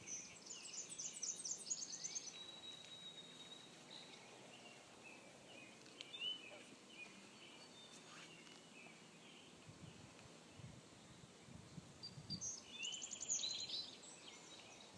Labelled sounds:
Nashville Warbler (Leiothlypis ruficapilla)
- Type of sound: song
- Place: East Troy, Walworth County, Wisconsin, United States
- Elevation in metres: 260
- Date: 2015-06-03 09:00